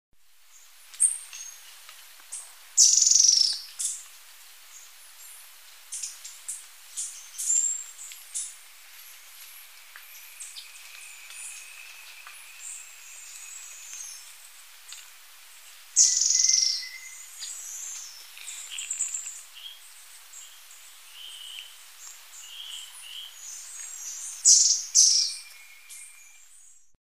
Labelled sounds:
Cinnamon Flycatcher (Pyrrhomyias cinnamomeus)
- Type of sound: song
- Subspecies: pyrrhopterus
- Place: Pichincha: Mindo area, Ecuador
- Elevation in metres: 1700